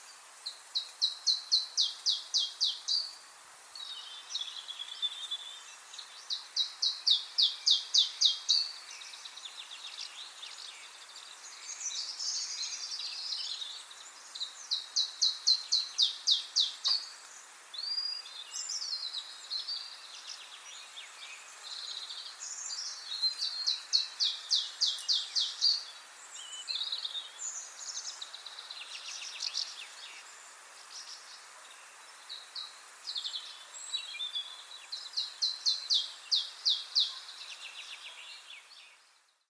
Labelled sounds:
Iberian Chiffchaff (Phylloscopus ibericus)
- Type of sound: song